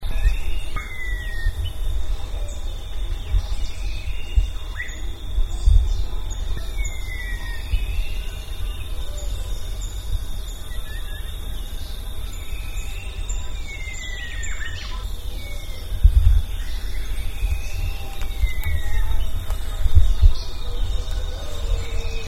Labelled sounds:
Black-winged Saltator (Saltator atripennis)
- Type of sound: song
- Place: San Bernardo (Cundinamarca), Colombia
- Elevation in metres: 2500
- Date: 2008-08-03